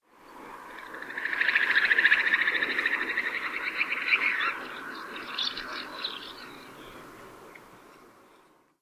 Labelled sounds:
Swinhoe's Snipe (Gallinago megala)
- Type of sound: song
- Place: Niirala, Tohmajärvi, North Karelia, Finland
- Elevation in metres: 70
- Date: 2008-06-16 07:00